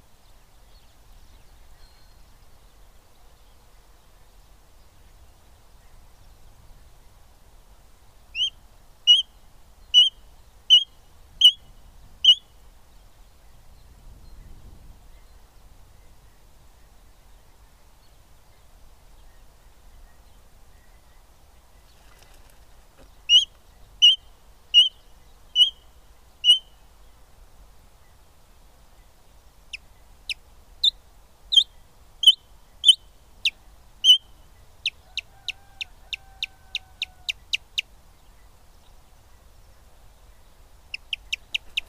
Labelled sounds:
Black-winged Kite (Elanus caeruleus)